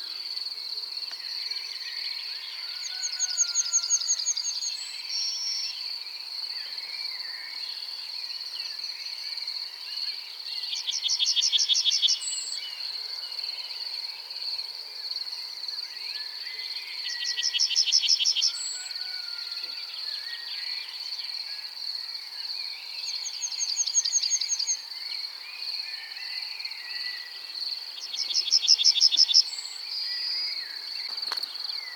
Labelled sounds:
Yellowhammer (Emberiza citrinella)
- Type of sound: song